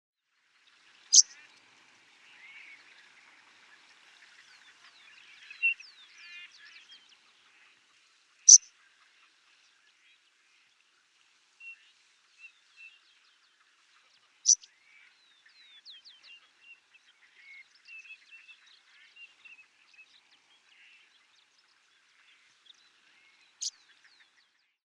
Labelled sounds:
Correndera Pipit (Anthus correndera)
- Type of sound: call
- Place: Northern Tierra del Fuego, XII Región, Chile
- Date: 2018-12-12 07:30